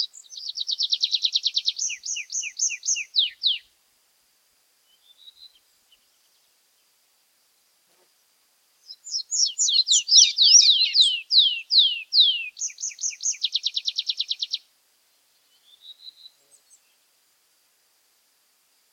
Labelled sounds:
Semicollared Flycatcher (Ficedula semitorquata)
- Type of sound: song